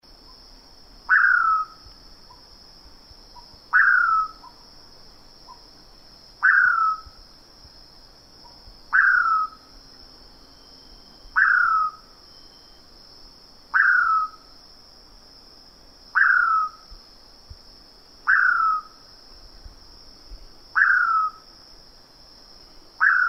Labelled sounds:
Ocellated Poorwill (Nyctiphrynus ocellatus)
- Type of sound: song
- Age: adult
- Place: Córrego Bebedouro, Patrocínio, Minas Gerais state, Brazil
- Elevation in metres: 1000
- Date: 2021-06-03 18:00